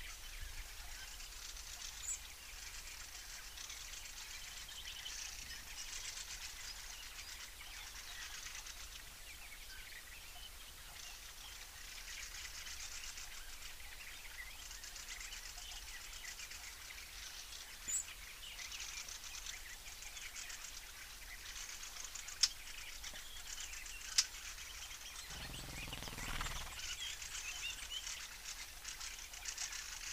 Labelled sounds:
Mistle Thrush (Turdus viscivorus)